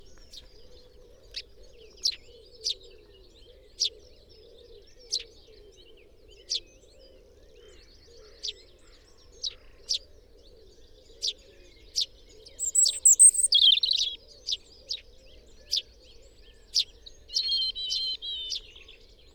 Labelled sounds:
Eurasian Tree Sparrow (Passer montanus)
- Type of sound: call
- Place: Ryedale District (near Helperthorpe), North Yorkshire, England, United Kingdom
- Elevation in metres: 80
- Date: 2017-04-11 06:12